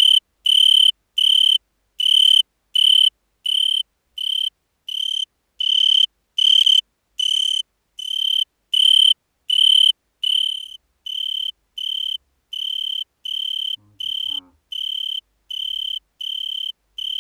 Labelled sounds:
Tree Cricket (Oecanthus pellucens)
- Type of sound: calling song